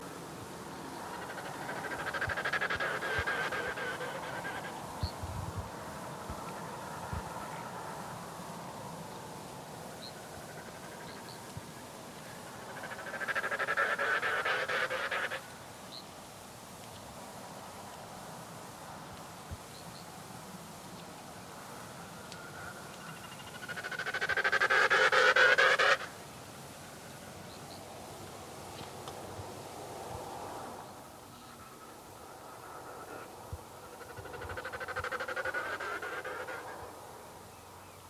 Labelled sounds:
South American Snipe (Gallinago paraguaiae)
- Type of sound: song
- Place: Aparados da Serra, Rio Grande do Sul, Brazil
- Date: 2005-08-04 18:00
- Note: ID certainty 100%. (Archiv. tape 380 side B track 2 seq. C)